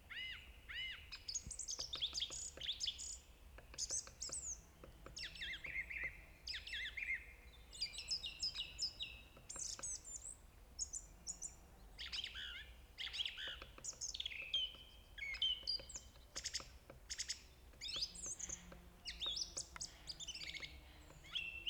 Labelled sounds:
Song Thrush (Turdus philomelos)
- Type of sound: song